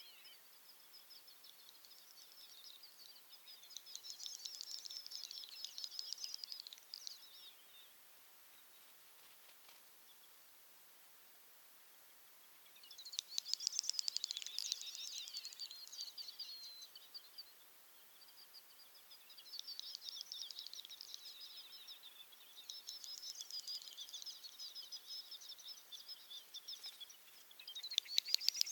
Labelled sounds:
Great Snipe (Gallinago media)
- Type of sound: song